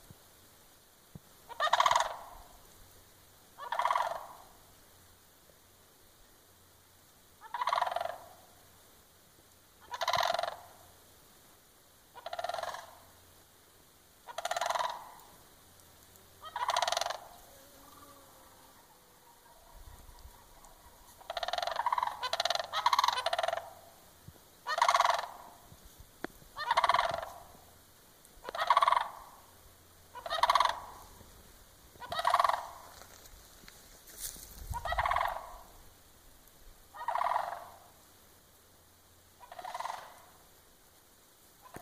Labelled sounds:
Sandhill Crane (Antigone canadensis)
- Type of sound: call